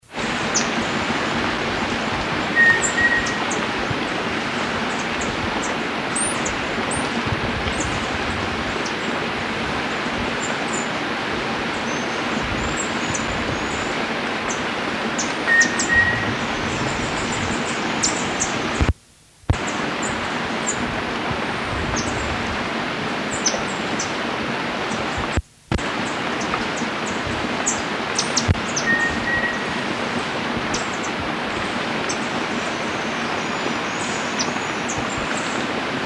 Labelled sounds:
Rufous-crested Tanager (Creurgops verticalis)
- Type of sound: call
- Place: Carchi: Chilma, Ecuador
- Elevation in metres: 2185
- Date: 2002-03-08 07:45